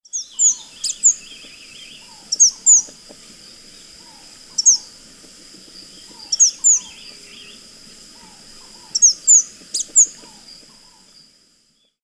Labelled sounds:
Chestnut-vented Conebill (Conirostrum speciosum)
- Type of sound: canto
- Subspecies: speciosum
- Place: PE Lapa Grande, Brazil
- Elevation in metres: 730
- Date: 2018-04-06 07:45